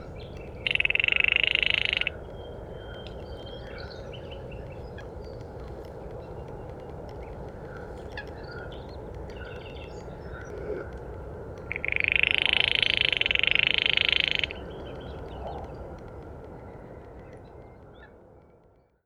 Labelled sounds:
Baillon's Crake (Zapornia pusilla)
- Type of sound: song
- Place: La Garde, Var, Provence-Alpes-Côte d'Azur, France
- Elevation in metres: 20
- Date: 2021-04-20 06:30